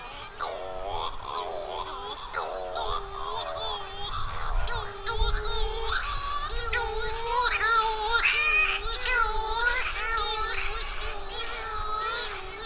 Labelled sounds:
Scopoli's Shearwater (Calonectris diomedea)
- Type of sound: song